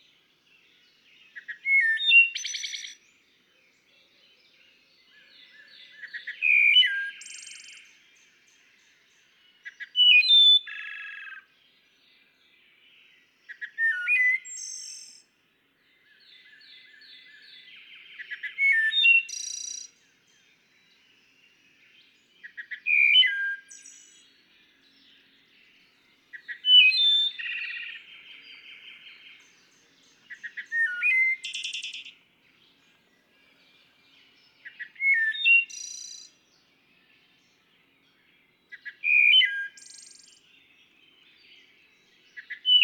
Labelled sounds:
Wood Thrush (Hylocichla mustelina)
- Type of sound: dawn song